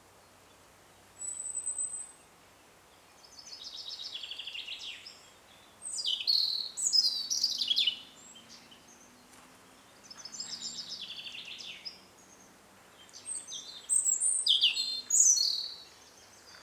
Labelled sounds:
European Robin (Erithacus rubecula)
- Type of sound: song